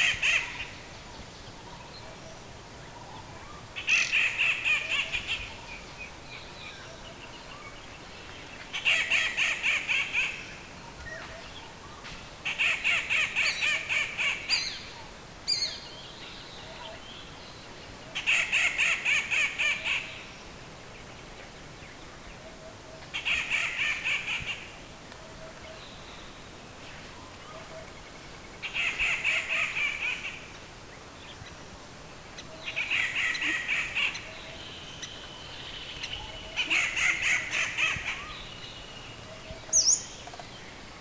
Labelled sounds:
Rufous Treepie (Dendrocitta vagabunda)
- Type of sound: call